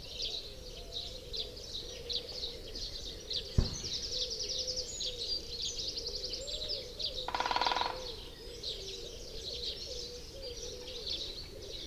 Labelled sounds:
Great Spotted Woodpecker (Dendrocopos major)
- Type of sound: drumming